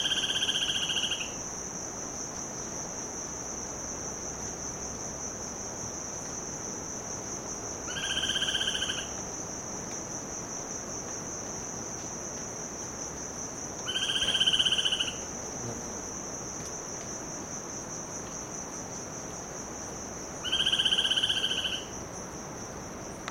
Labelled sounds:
White-crowned Tapaculo (Scytalopus atratus)